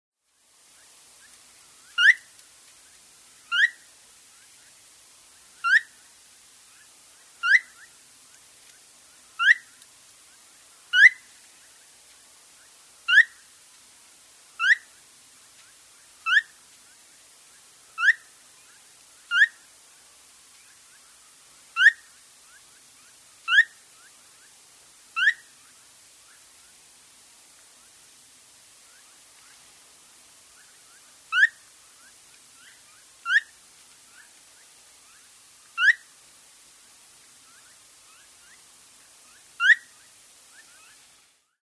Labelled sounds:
Phainopepla (Phainopepla nitens)
- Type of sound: call
- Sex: male
- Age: adult
- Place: Old Vallecito Ranch, Anza Borrego Desert SP, San Diego County, California, United States
- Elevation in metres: 480
- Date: 2022-01-25 07:29